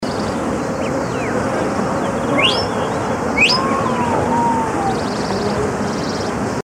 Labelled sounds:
Andean Tinamou (Nothoprocta pentlandii)
- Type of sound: song 2 birds
- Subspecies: pentlandii
- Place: Portillo (Chuquisaca), Bolivia
- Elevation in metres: 2800
- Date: 1995-04-02
- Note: Ref.: NK CXB 269